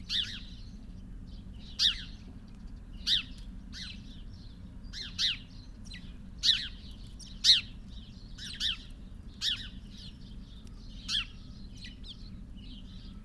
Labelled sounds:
House Sparrow (Passer domesticus)
- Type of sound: call
- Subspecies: domesticus
- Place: Ryedale District, (near Helperthorpe), North Yorkshire, England, United Kingdom
- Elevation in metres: 80
- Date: 2021-02-10 07:15